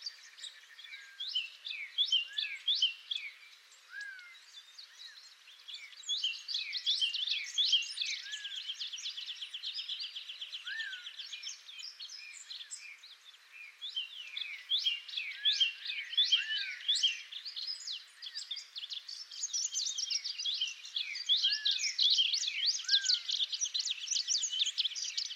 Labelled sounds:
Lazuli Bunting (Passerina amoena)
- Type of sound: song